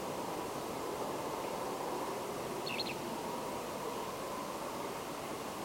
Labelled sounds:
Eurasian Skylark (Alauda arvensis)
- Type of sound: call, flight call, nocturnal flight call
- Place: Great Britain (near Meppershall), Central Bedfordshire, England, United Kingdom
- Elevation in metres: 70
- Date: 2020-10-12 00:10